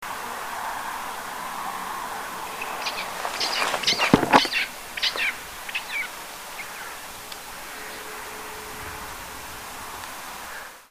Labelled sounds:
Barbary Partridge (Alectoris barbara)
- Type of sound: alarm call
- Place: Fuerteventura, Spain
- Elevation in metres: 50
- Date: 2008-03-08 11:00
- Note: call of a bird flushed by a Common Raven, very similar to Red legged Partridge calls